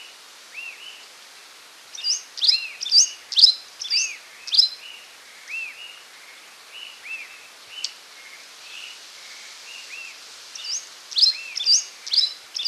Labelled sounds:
Patagonian Sierra Finch (Phrygilus patagonicus)